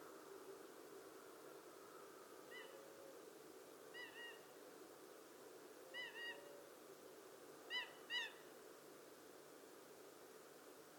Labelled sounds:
Eurasian Coot (Fulica atra)
- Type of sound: nocturnal flight call
- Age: adult
- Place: Great Britain (near Kintore), Aberdeenshire, Scotland, United Kingdom
- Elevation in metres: 60
- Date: 2022-04-28 01:52
- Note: Part of overnight recording. High pass filter 1000Hz 6db roll off. Tascam DR-40X recorder with parabolic microphone